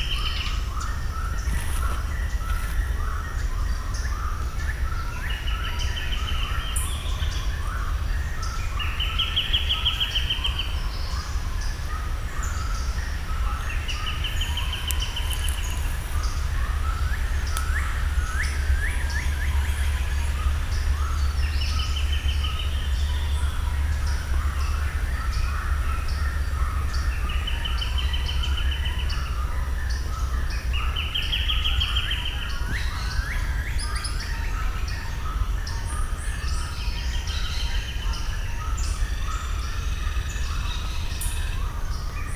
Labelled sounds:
Grey-cowled Wood Rail (Aramides cajaneus)
- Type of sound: song